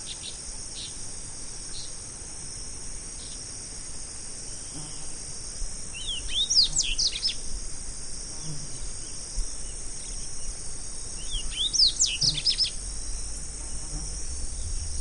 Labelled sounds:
Double-collared Seedeater (Sporophila caerulescens)
- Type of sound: song